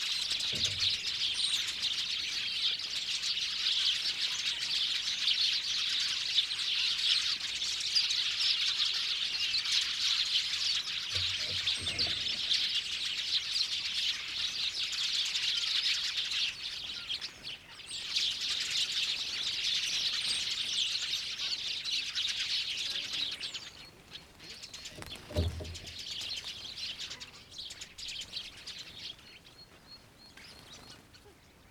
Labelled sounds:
Eurasian Tree Sparrow (Passer montanus)